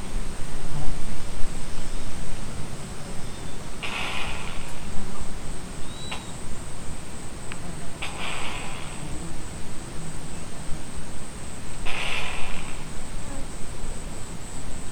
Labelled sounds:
Greater Ani (Crotophaga major)
- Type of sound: song